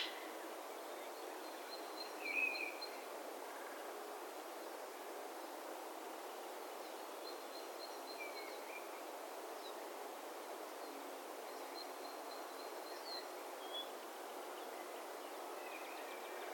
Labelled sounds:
Great Spotted Woodpecker (Dendrocopos major)